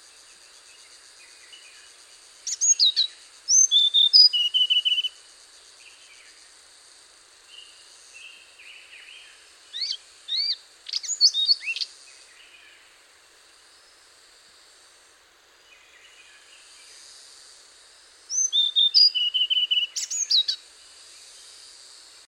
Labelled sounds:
Hainan Blue Flycatcher (Cyornis hainanus)
- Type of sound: song